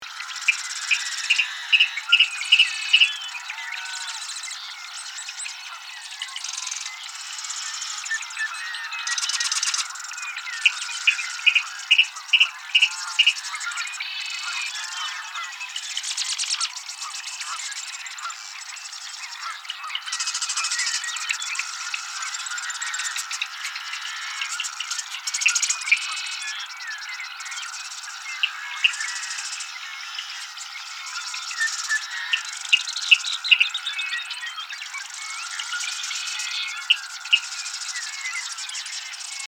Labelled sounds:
Virginia Rail (Rallus limicola)
- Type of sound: song
- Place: Lower Latham Reservoir, Weld Co., Colorado, United States
- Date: 2009-05-05 06:20